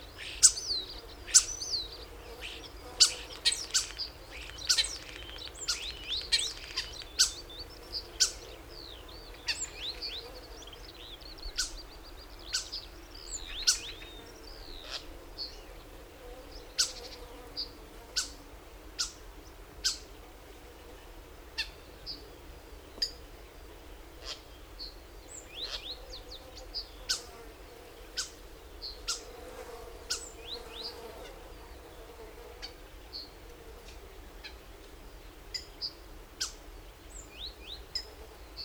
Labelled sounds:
Common Starling (Sturnus vulgaris)
- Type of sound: song